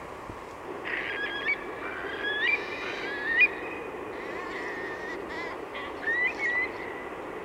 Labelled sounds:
Eurasian Curlew (Numenius arquata)
- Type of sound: flight call
- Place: Dragey-Ronthon, Manche, Normandie, France
- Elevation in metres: 10
- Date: 2022-01-14 17:30